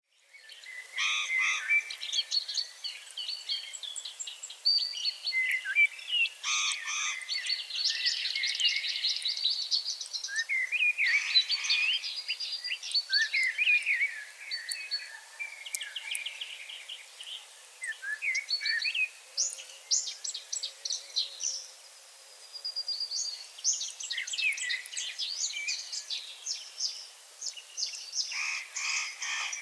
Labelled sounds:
Spotted Nutcracker (Nucifraga caryocatactes)
- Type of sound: call
- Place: Lümanda vald, Saaremaa, Estonia
- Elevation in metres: 0
- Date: 2017-06-09 19:14
- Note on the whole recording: Amplified. Recorded from webcam Beaver (Kobras), Lümanda vald, Saaremaa, Estonia